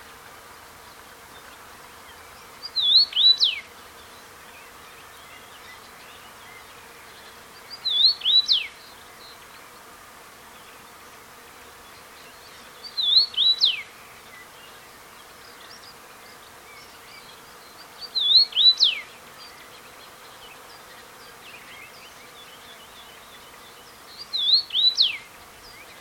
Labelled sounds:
Common Rosefinch (Carpodacus erythrinus)
- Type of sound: song